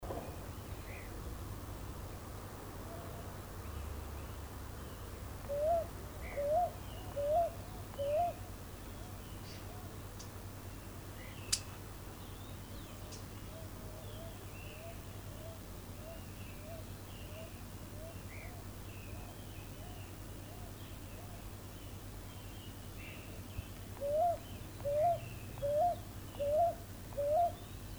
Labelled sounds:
Picui Ground Dove (Columbina picui)
- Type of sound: call
- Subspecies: picui
- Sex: male
- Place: Olmué, Quinta Región, Chile
- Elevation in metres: 180
- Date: 2012-12-30 10:30